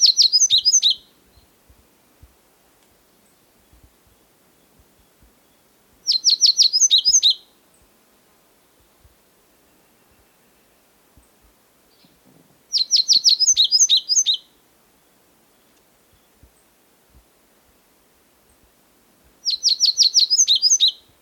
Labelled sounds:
Yellow-eyed Junco (Junco phaeonotus)
- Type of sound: song